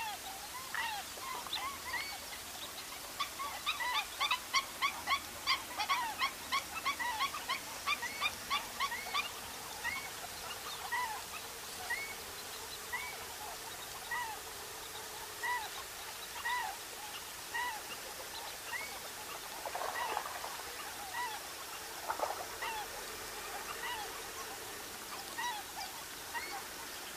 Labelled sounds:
Black-winged Stilt (Himantopus himantopus)
- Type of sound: call